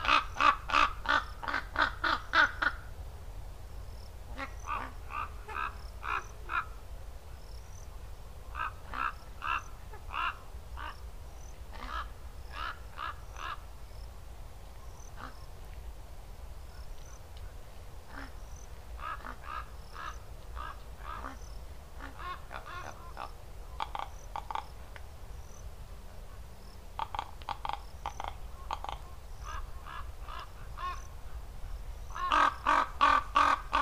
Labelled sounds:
Northern Raven (Corvus corax)